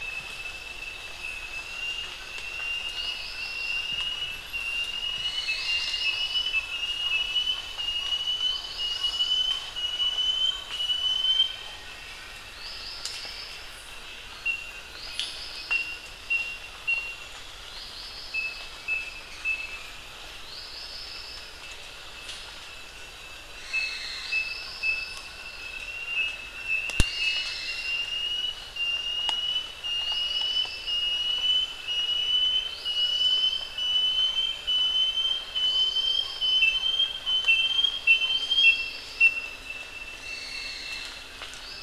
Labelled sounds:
Banded Antbird (Dichrozona cincta)
- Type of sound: song
- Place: Rio Cristalino Jungle Lodge, Mato Grosso, Brazil
- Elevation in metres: 200
- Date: 2005-07-21 06:15